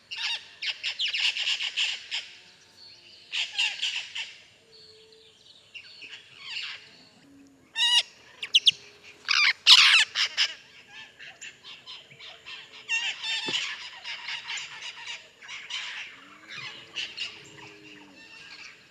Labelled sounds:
White-fronted Amazon (Amazona albifrons)
- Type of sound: call